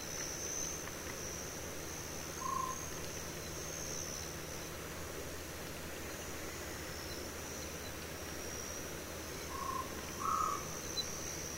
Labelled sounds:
Arabian Scops Owl (Otus pamelae)
- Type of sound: song